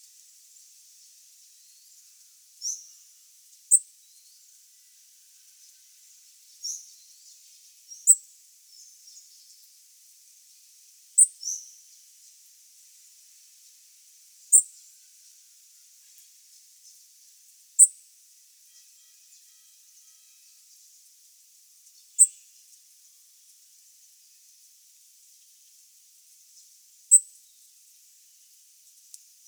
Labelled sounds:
Pied Thrush (Geokichla wardii)
- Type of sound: call